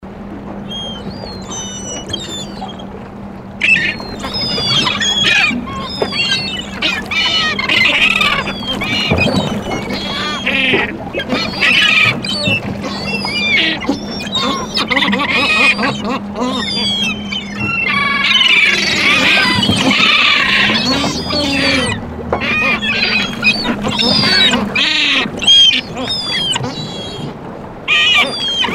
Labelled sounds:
Caspian Gull (Larus cachinnans)
- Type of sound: call
- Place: rødvig havn, Denmark
- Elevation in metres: 0
- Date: 2009-10-30
- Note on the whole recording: The hoarse nasal laughter ' long-calling' is from a male caspian gull